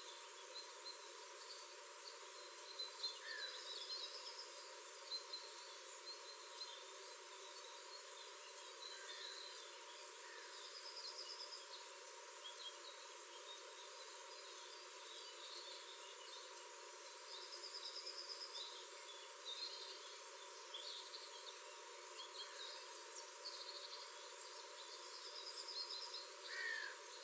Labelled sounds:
Eurasian Blackcap (Sylvia atricapilla)
- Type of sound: song